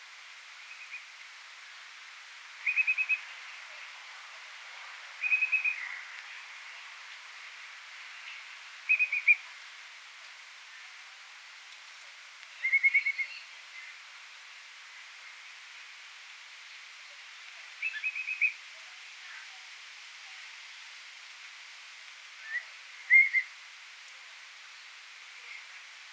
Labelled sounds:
Eurasian Whimbrel (Numenius phaeopus)
- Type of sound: flight call, nocturnal flight call
- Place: Arnhem, Arnhem, Gelderland, Netherlands
- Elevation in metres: 10
- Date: 2019-07-29 23:32